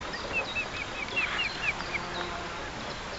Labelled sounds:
Western Osprey (Pandion haliaetus)
- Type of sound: call
- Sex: male
- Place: Vasilsursk, Russian Federation
- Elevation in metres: 63
- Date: 2012-07-13
- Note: bird in flight near nest